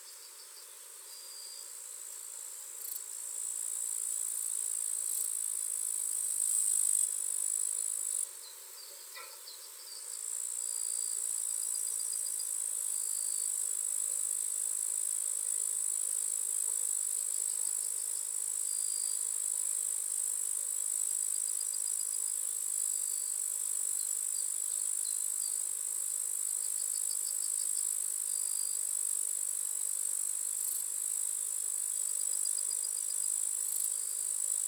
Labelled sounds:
Common Chiffchaff (Phylloscopus collybita)